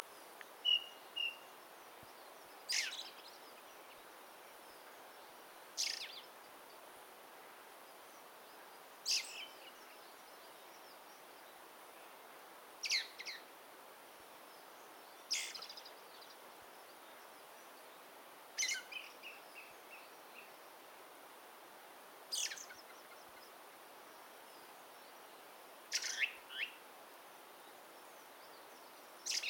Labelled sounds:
Ring Ouzel (Turdus torquatus)
- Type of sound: song
- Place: Borce, Pyrénées-Atlantiques, Nouvelle-Aquitaine, France
- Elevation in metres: 1600
- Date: 2019-04-19 07:00